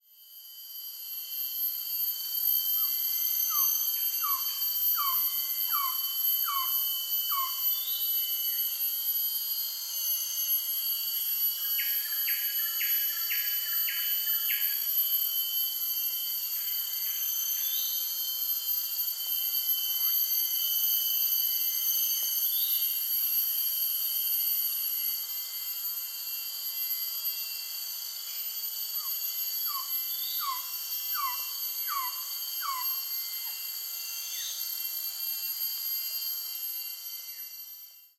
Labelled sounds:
Red-naped Trogon (Harpactes kasumba)
- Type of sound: song
- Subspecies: kasumba
- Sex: male
- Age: adult
- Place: Panti Bird Sanctuary, Johor, Malaysia
- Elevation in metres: 10
- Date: 2022-08-07 09:30